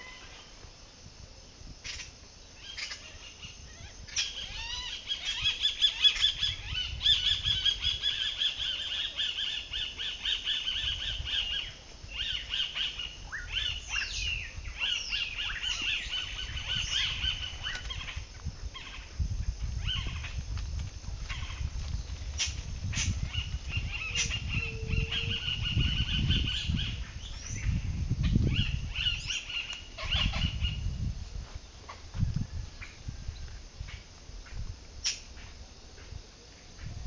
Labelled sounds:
Roadside Hawk (Rupornis magnirostris)
- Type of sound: flight call
- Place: Puente Seco, Coatepec, Veracruz, Mexico
- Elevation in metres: 1200
- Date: 2019-07-01 10:00
- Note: Dos aves volando relativamente bajo